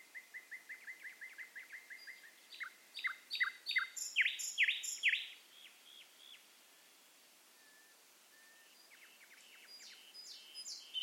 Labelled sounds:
Common Nightingale (Luscinia megarhynchos)
- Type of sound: song